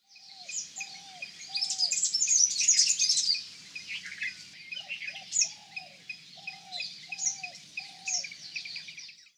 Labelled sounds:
Purple-rumped Sunbird (Leptocoma zeylonica)
- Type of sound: song
- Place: Yala National Park, Sri Lanka
- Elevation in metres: 20
- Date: 2014-05-29 08:30